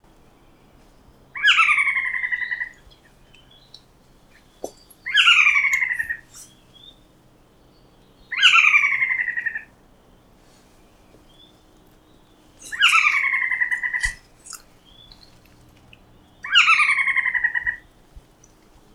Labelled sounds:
Golden-headed Quetzal (Pharomachrus auriceps)
- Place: RN San Sebastian de La Castellana, Antioquia, Colombia
- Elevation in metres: 2600
- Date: 2022-09-10 08:00